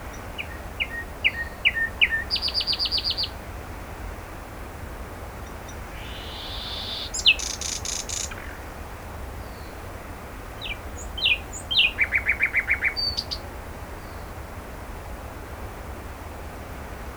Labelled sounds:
Common Nightingale (Luscinia megarhynchos)
- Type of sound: song